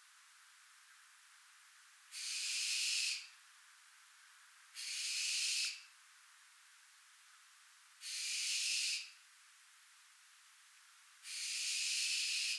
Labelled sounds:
Western Barn Owl (Tyto alba)